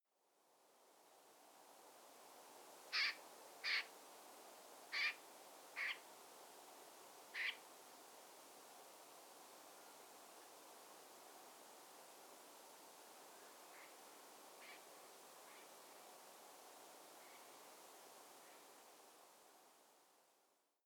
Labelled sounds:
Common Snipe (Gallinago gallinago)
- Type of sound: flight call, nocturnal flight call
- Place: Arnhem, Arnhem, Gelderland, Netherlands
- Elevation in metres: 10
- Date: 2018-03-21 04:54